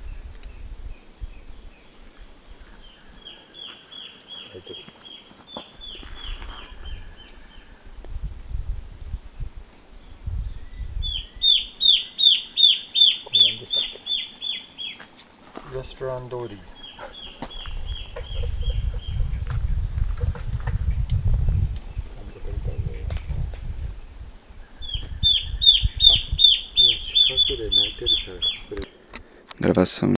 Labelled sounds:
Slender Antbird (Rhopornis ardesiacus)
- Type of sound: canto